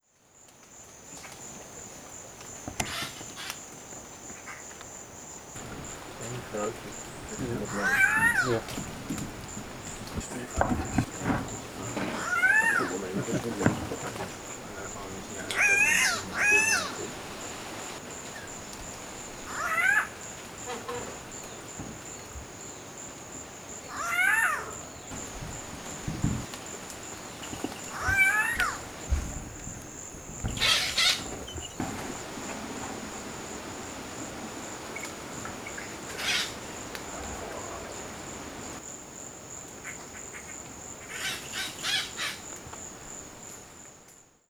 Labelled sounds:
Guianan Cock-of-the-rock (Rupicola rupicola)
- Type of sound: song
- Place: Fredberg, Suriname
- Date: 2023-03-01 15:00